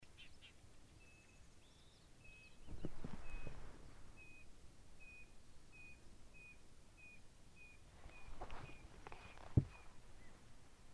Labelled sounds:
Muisca Antpitta (Grallaria rufula)
- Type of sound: song
- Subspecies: rufula
- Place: Reserva Forestal Nacimiento del Río Bogotá, Úbmita, Boyacá, Colombia
- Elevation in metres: 3400
- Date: 2015-12-15 07:30